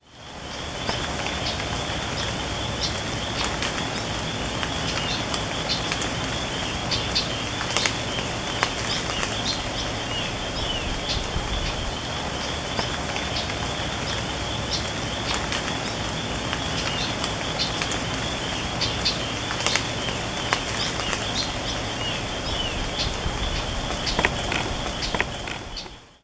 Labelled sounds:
Yellow-collared Chlorophonia (Chlorophonia flavirostris)
- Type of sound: song
- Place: Vereda La Linea, Apia, Risaralda, Colombia
- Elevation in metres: 2100
- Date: 2013-11-17 14:00